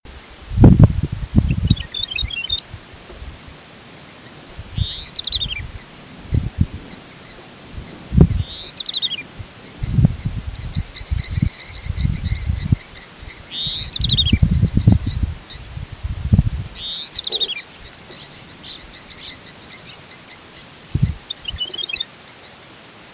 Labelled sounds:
Large-billed Lark (Galerida magnirostris)
- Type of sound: song
- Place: Cradock, Stormberg District, Eastern Cape, South Africa
- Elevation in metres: 1200
- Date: 2015-08-01 10:00
- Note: Song given from open karooid plains. African Qualfinch were extremely active in the area